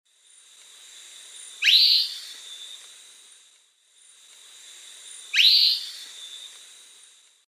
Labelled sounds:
Rufous-rumped Foliage-gleaner (Philydor erythrocercum)
- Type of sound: call
- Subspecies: subfulvum
- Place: Orellana: Laguna Añangu ('Napo Wildlife Center'), s-bank Río Napo, Ecuador
- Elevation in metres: 250